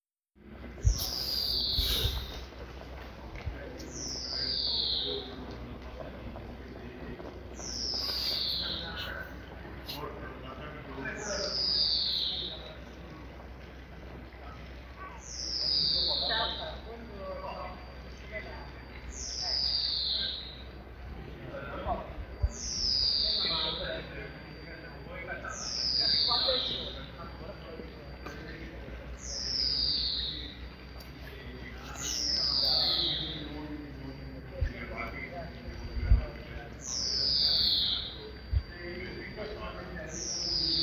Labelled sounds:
European Greenfinch (Chloris chloris)
- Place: Venezia, Città Metropolitana di Venezia, Veneto, Italy
- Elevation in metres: 0
- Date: 2021-04-20 10:30
- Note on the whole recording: Some noise reduction applied to tone down people voices and 3 loud microphone noises cut out around the middle-end of the recording